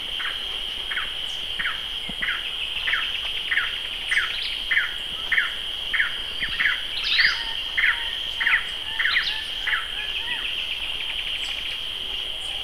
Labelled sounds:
Grey Antbird (Cercomacra cinerascens)
- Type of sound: call
- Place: Lower Rio Caura area, Bolivar 50 -, Venezuela
- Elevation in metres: 100
- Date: 1997-03-25 09:00